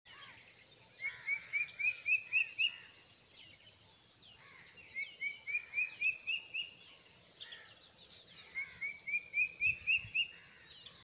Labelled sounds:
Fork-tailed Drongo-Cuckoo (Surniculus dicruroides)
- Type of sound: call
- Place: My House, Ranvi, Ratnagiri, Maharashtra, India
- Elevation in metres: 130
- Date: 2022-07-09 11:00